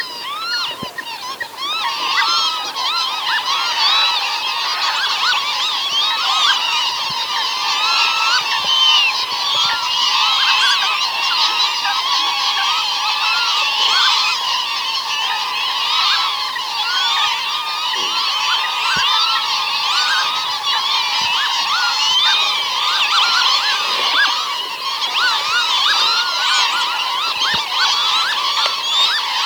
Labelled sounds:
Northern Lapwing (Vanellus vanellus)
- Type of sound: alarm call, big flock, call, flight call
- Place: Lachaussée, Meuse, Grand Est, France
- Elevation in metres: 220
- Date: 2017-02-18 09:30